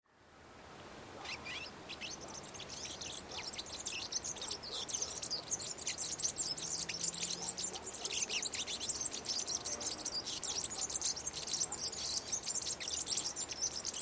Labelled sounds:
European Serin (Serinus serinus)
- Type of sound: call, song
- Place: Enseada de Espiñeiro, Arousa, Pontevedra, Galicia, Spain
- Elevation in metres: 0
- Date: 2021-10-23 16:00
- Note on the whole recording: Call and song of a male perching on a pine. HPF 300